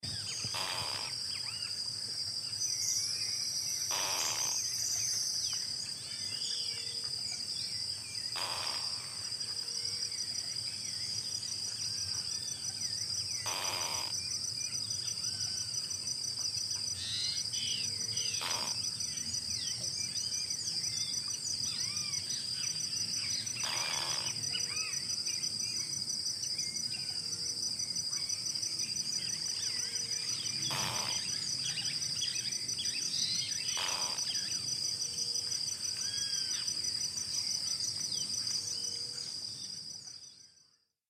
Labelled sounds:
Greater Ani (Crotophaga major)
- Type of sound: call
- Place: Reserva Ecológica de Guapi Açu (REGUA), RJ, Brazil
- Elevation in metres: 30
- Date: 2015-10-23 08:30